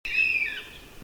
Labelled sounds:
Alexandrine Parakeet (Psittacula eupatria)
- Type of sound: call
- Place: shoolpaneshwar wild life sanctuary, India
- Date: 2012-03-11